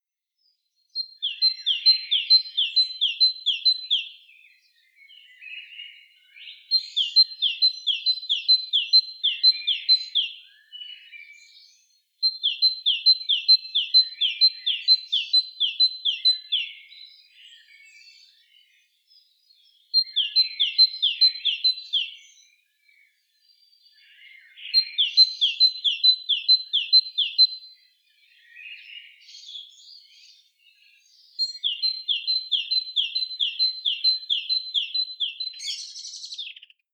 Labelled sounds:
Great Tit (Parus major)
- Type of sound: song
- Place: Essen-Werden, Ruhrgebiet, Nordrhein-Westfalen, Germany
- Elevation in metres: 90
- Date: 2017-05-01 05:42